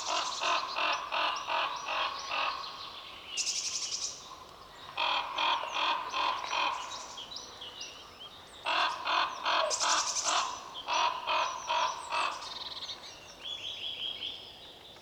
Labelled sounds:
Northern Raven (Corvus corax)